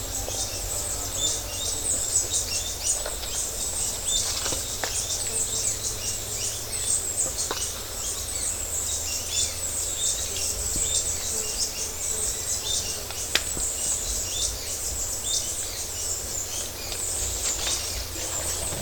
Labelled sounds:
Cinnamon-throated Hermit (Phaethornis nattereri)
- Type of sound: song
- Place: Bridalveil Falls, Chapada dos Guimaraes NP, Mato Grosso, Brazil
- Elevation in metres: 590
- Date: 1993-11-20
- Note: Several individuals